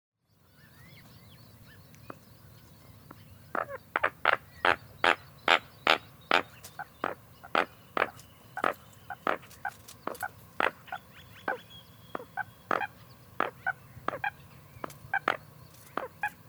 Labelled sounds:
American Coot (Fulica americana)
- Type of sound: call
- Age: adult
- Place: Otay Lakes, San Diego Co., California, United States
- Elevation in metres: 140
- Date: 2021-07-25 05:42
- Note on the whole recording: a couple of adults with juveniles nearby